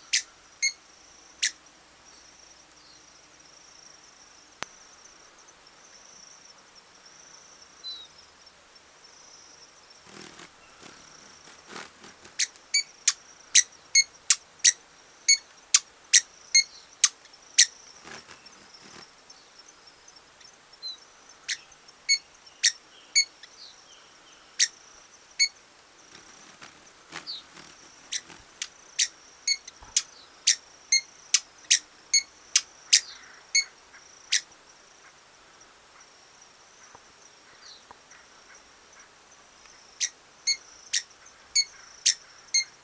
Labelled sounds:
Hooded Visorbearer (Augastes lumachella)
- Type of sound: song